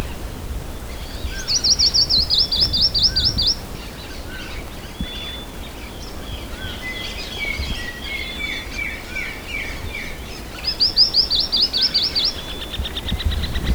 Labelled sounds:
Tropical Gnatcatcher (Polioptila plumbea)
- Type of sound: song
- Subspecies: atricapilla
- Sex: female, male
- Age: adult
- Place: Boa Nova, State of Bahia, Brazil
- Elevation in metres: 750
- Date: 2022-09-20 06:00